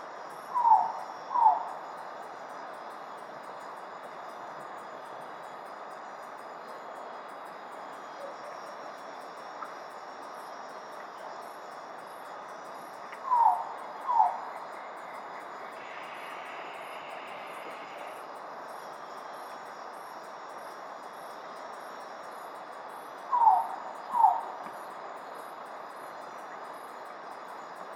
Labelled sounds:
Papuan Boobook (Ninox theomacha)
- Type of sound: song